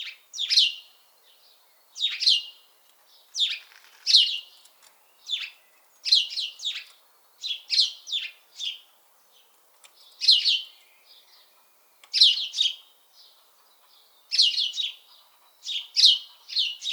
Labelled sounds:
House Sparrow (Passer domesticus)
- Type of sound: song